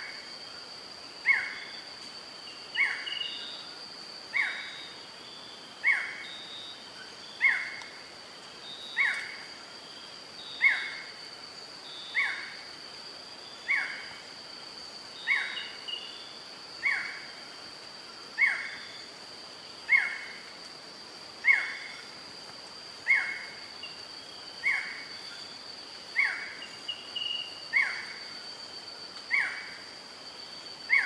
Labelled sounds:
Barred Forest Falcon (Micrastur ruficollis)
- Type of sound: song